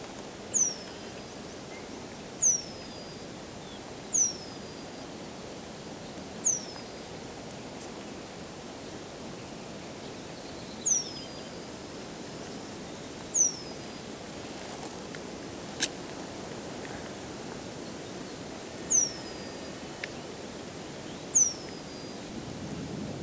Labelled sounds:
Eurasian Penduline Tit (Remiz pendulinus)
- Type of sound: call
- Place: Petgärde träsk, Öland, Sweden
- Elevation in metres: 0
- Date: 2018-06-04 09:30